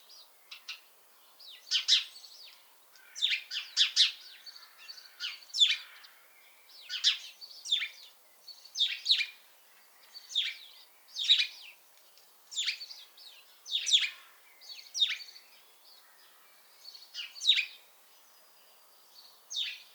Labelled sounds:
House Sparrow (Passer domesticus)
- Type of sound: song